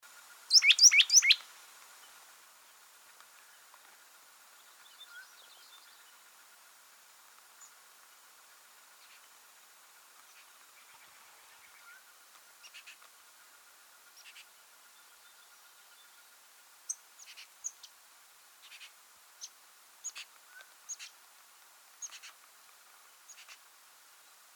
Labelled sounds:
Oak Titmouse (Baeolophus inornatus)
- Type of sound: call, song
- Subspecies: inornatus
- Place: Olancha Pass Trail, Inyo, California, United States
- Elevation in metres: 2200
- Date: 1995-05-19
- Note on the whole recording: kernensis of Grinnell & Miller, included in nominate by Cicero (1996); individual No 2 recorded today; one song, some soft calls